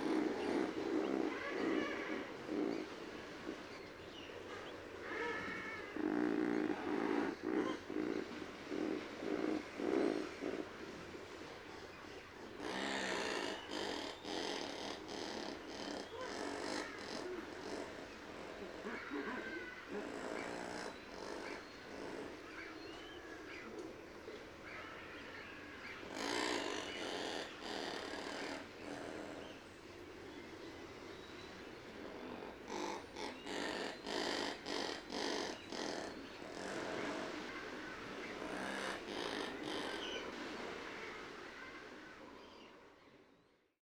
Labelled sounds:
Razorbill (Alca torda)
- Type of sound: call